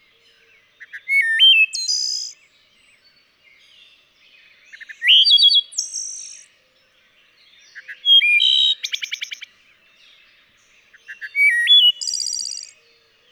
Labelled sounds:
Wood Thrush (Hylocichla mustelina)
- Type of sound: dawn song